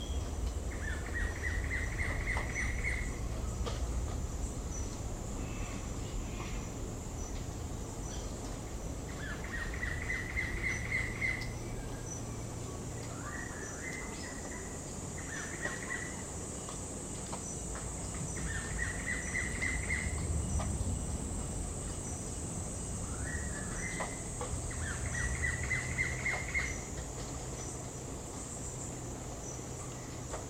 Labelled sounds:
Buff-breasted Paradise Kingfisher (Tanysiptera sylvia)
- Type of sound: call